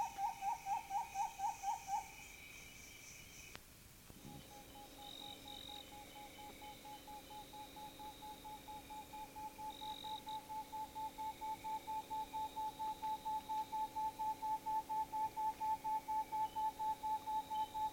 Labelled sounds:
Rufescent Screech Owl (Megascops ingens)
- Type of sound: song